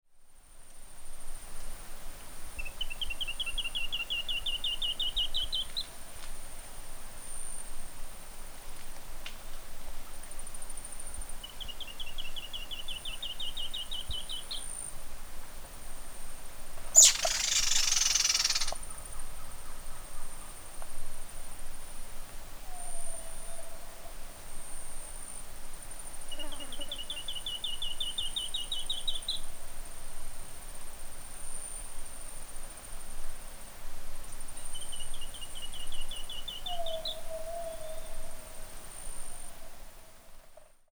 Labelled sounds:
Ceara Gnateater (Conopophaga cearae)
- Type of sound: song
- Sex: male
- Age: adult
- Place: Lençois, Bahia. Road to Remanso, Brazil
- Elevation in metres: 480
- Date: 2019-12-02 17:00